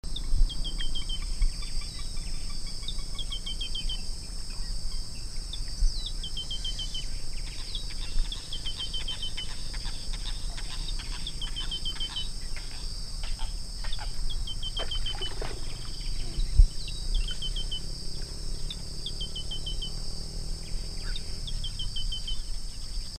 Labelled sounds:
Grey-breasted Crake (Laterallus exilis)
- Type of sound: song
- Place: Maynas, Loreto, Peru
- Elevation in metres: 80
- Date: 2016-08-08 08:30
- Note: Se grabó a la especie al borde de una cocha, con muy poca vegetación, predominantemente hierbas y Cecropias. No se pudo observar al individuo, pero si respondía al play back. La grabación es espontanea sin uso del reclamo. El dia fue muy soleado